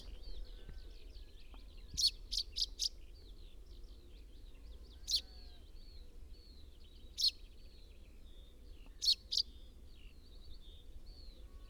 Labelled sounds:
Common Chaffinch (Fringilla coelebs)
- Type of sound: call
- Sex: male
- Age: juvenile
- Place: Ryedale District (near Helperthorpe), North Yorkshire, England, United Kingdom
- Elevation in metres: 80
- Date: 2015-06-05 06:12
- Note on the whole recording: Juvenile chaffinch call ... not filtered ... parabolic